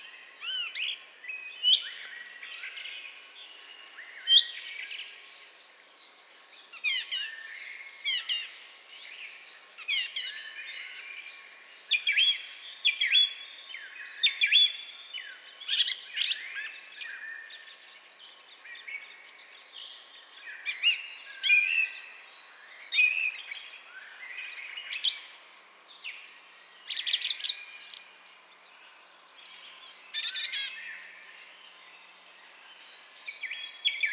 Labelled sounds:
Song Thrush (Turdus philomelos)
- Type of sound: song